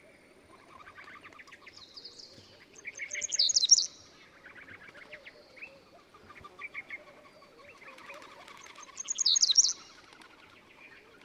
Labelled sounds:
Cinnamon-breasted Bunting (Emberiza tahapisi)
- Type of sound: song
- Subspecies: arabica
- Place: Dhofar Governorate, Oman
- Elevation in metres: 140
- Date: 2014-12-25 08:00